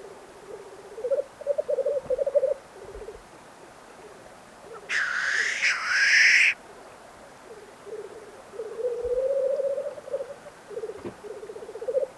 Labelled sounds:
Black Grouse (Lyrurus tetrix)